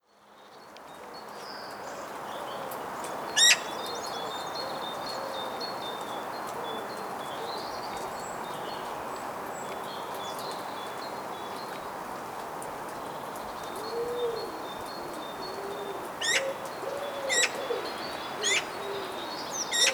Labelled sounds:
Eurasian Magpie (Pica pica)
- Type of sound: call
- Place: Puotila, Helsinki, Uusimaa, Finland
- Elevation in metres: 0
- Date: 2020-04-16 09:00